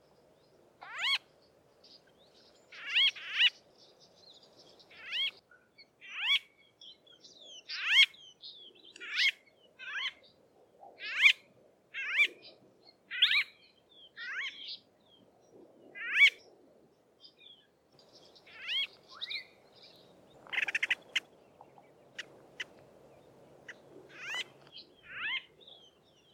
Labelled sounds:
White-fronted Bee-eater (Merops bullockoides)
- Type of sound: flight call, song
- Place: Makana Local Municipality (near Kommadagga), Western District, Eastern Cape, South Africa
- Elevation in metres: 440
- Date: 2021-03-27 11:30